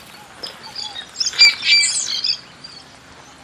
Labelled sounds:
Whistling Heron (Syrigma sibilatrix)
- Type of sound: alarm call
- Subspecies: sibilatrix
- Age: adult
- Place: Setor Samambaia, mata seca, perto da UFG-Agronomia, Goiânia-Goiás, Brazil
- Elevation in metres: 750
- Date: 2020-01-30 8:52